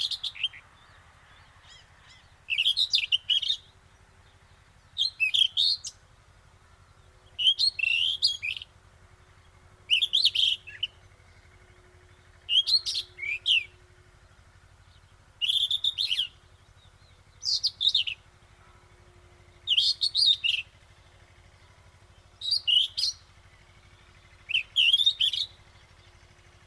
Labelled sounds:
Rufous-tailed Scrub Robin (Cercotrichas galactotes)